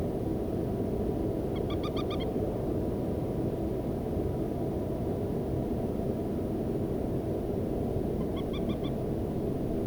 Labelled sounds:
Common Moorhen (Gallinula chloropus)
- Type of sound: nocturnal flight call
- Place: Marki, Wołomin County, Masovian Voivodeship, Poland
- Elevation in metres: 80
- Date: 2020-03-23 23:30